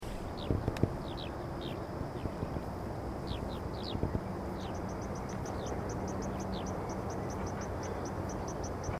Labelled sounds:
Eurasian Skylark (Alauda arvensis)
- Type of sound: flight call
- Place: NanAo, Yilan, Taiwan
- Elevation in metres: 5
- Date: 2009-12-18 08:00